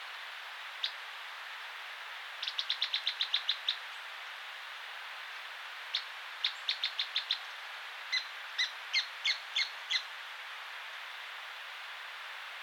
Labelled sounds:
White-throated Tyrannulet (Mecocerculus leucophrys)
- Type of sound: call, dawn song, subsong
- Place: Corani pipeline road, Chapare, Cochabamba Department, Bolivia
- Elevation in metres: 3000
- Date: 2021-04-07 06:22